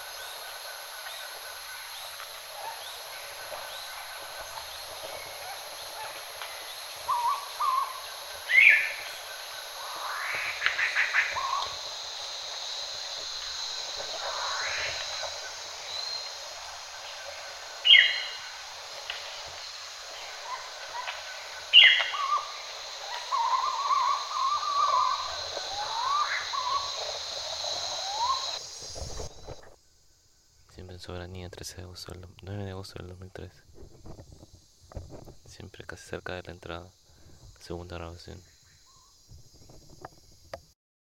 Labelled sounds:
Purple-throated Fruitcrow (Querula purpurata)